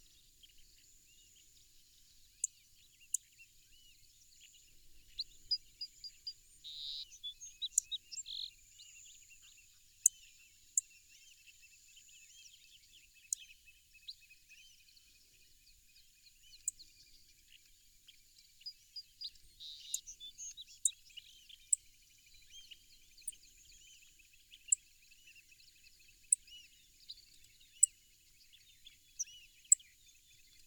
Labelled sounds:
Savannah Sparrow (Passerculus sandwichensis)
- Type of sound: call